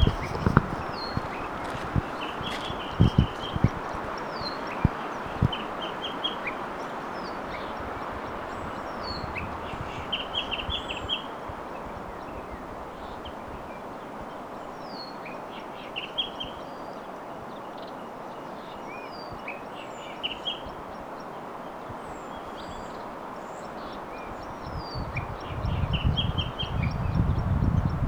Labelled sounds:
Chestnut-vented Warbler (Curruca subcoerulea)
- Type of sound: call